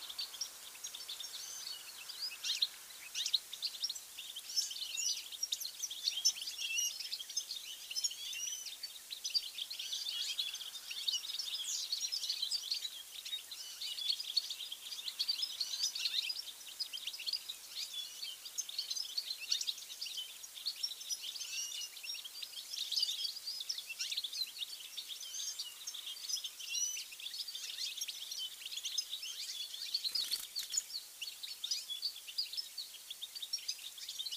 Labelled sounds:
European Goldfinch (Carduelis carduelis)